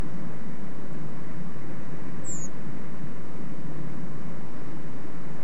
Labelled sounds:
Redwing (Turdus iliacus)
- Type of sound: nocturnal flight call
- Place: Ballyvoge, Cork, County Cork, Ireland
- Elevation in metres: 50
- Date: 2021-10-20 04:00